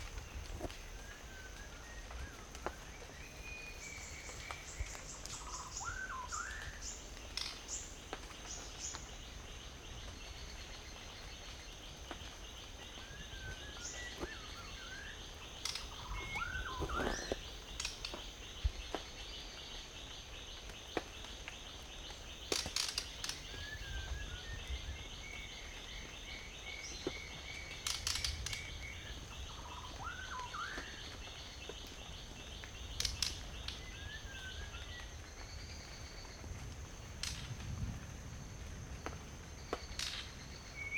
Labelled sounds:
White-crowned Shama (Copsychus stricklandii)
- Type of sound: song